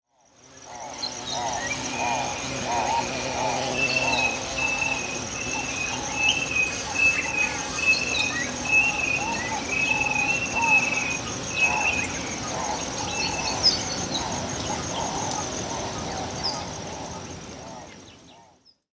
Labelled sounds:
Striped Kingfisher (Halcyon chelicuti)
- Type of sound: song
- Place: Kafue National Park, Zambia
- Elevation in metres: 1100
- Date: 2023-08-27 09:30